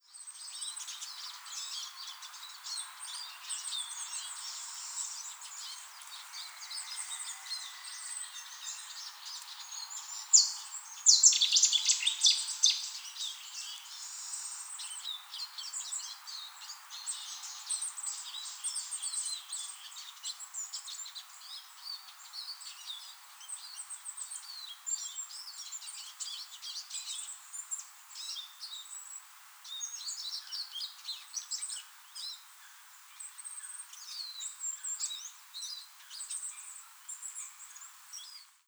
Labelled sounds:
Eurasian Siskin (Spinus spinus)
- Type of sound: song
- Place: Pietrasanta (near Capanne-Prato-Cinquale), Province of Lucca, Tuscany, Italy
- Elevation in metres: 10
- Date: 2023-03-05 10:49